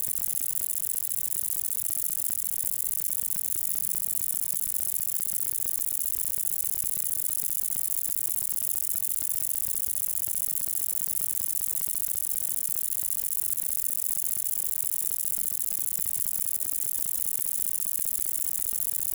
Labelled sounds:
Long-winged Conehead (Conocephalus fuscus)